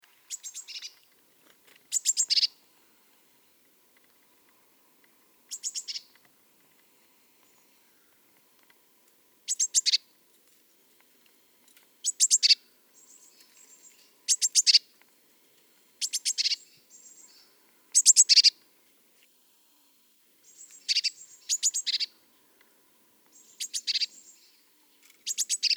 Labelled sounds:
Eurasian Blue Tit (Cyanistes caeruleus)
- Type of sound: song
- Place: Helgøya, Ringsaker, Hedmark, Norway
- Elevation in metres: 280
- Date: 2022-02-22 14:39